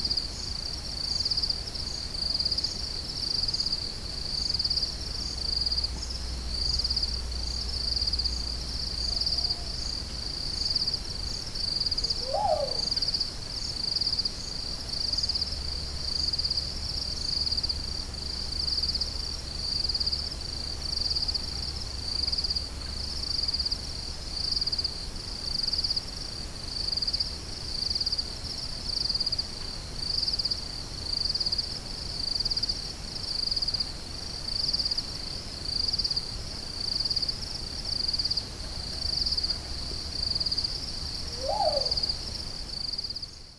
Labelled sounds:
African Wood Owl (Strix woodfordii)
- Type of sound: call